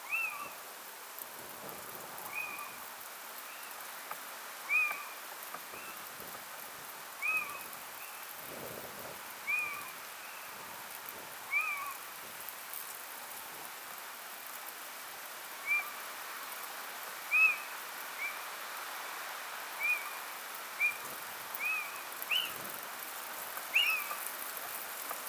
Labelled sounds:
Little Owl (Athene noctua)